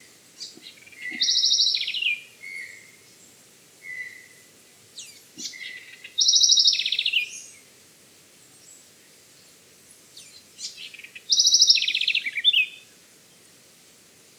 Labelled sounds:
House Wren (Troglodytes aedon)
- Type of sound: song
- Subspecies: musculus
- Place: Parque da Cidade, Rio de Janeiro, Brazil
- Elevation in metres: 140
- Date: 2022-08-08 8:20